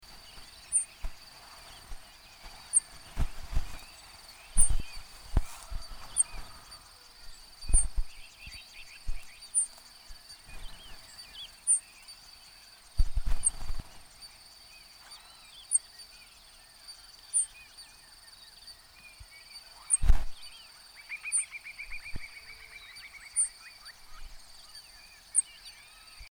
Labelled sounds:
Black-masked Finch (Coryphaspiza melanotis)
- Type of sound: call
- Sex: male
- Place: Santa Rita de Ibitipoca, Minas Gerais, Brazil
- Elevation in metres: 1000
- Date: 2013-09-08 07:38